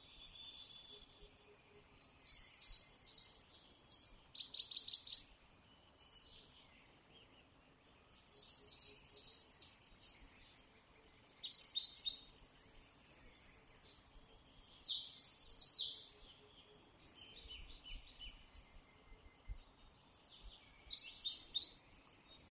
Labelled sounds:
Indian Blue Robin (Larvivora brunnea)
- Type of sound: call